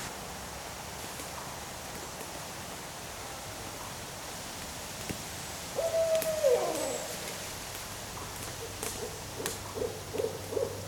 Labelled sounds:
Barred Owl (Strix varia)